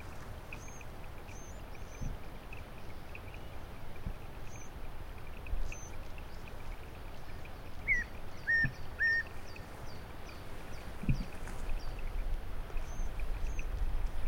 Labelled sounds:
Tawny Antpitta (Grallaria quitensis)
- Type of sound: song